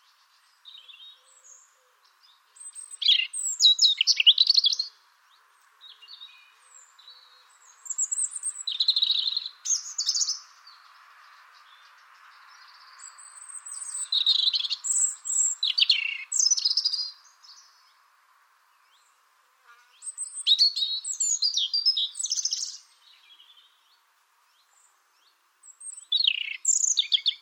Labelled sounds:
European Robin (Erithacus rubecula)
- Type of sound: song